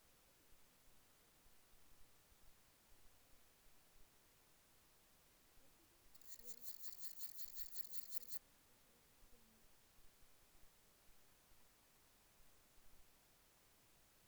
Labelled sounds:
Panaitoliko Greek Bush-cricket (Parnassiana panaetolikon)
- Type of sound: calling song